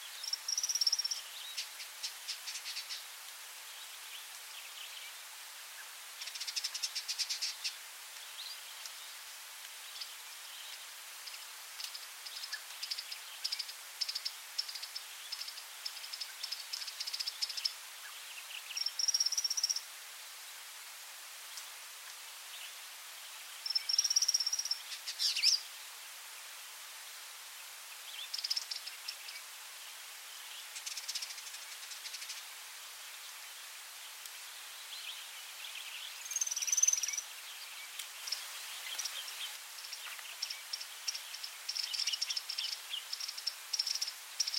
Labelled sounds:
Dusky Indigobird (Vidua funerea)
- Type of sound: call
- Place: Grahamstown, Western District, Eastern Cape, South Africa
- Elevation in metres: 440
- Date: 2019-02-22 10:30
- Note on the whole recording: Male Dusky Indigobird seen singing from dry twigs at the top of a tree. It was mimicking its hosts, the African Firefinches. There were African Firefinches and female Dusky Indigobirds feeding on grass seeds nearby. Recorded in mid summer in the early morning